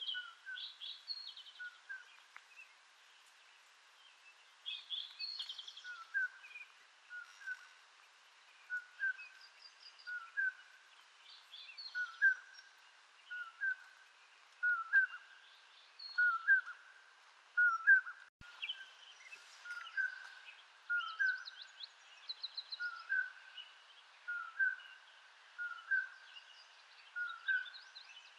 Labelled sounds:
Common Poorwill (Phalaenoptilus nuttallii)
- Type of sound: song